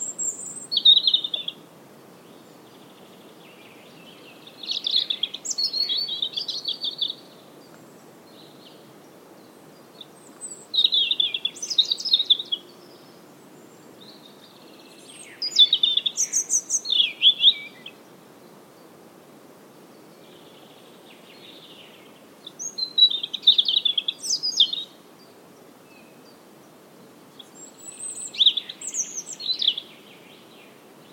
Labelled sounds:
European Robin (Erithacus rubecula)
- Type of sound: song